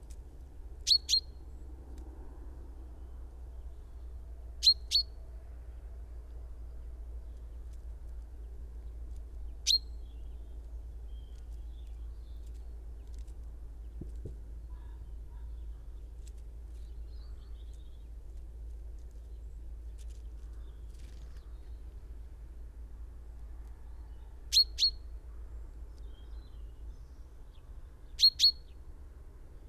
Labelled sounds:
Common Chaffinch (Fringilla coelebs)
- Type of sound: call